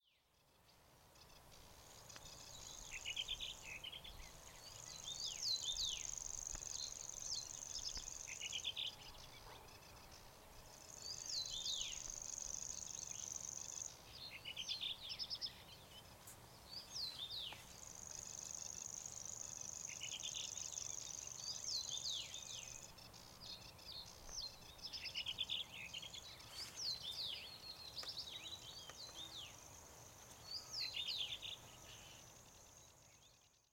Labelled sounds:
Common Grasshopper Warbler (Locustella naevia)
- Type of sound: song
- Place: Viikki-Vanhankaupunginlahti, Helsinki, Uusimaa, Finland
- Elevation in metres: 0
- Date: 2019-05-17 10:00